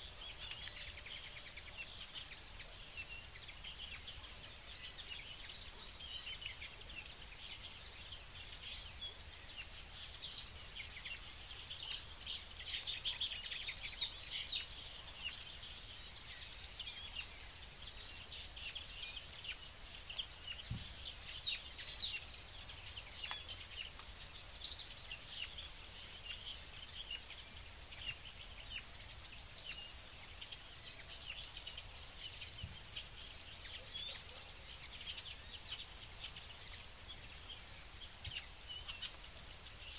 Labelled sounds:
Common Linnet (Linaria cannabina)